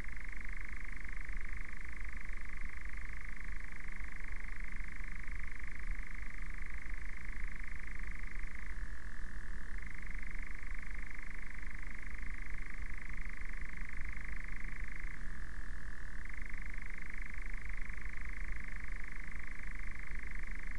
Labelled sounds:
European Nightjar (Caprimulgus europaeus)